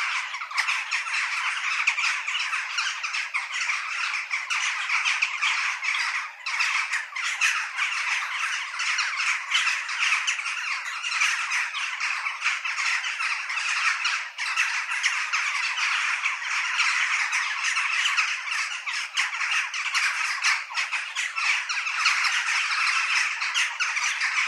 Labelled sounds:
Western Jackdaw (Coloeus monedula)
- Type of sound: call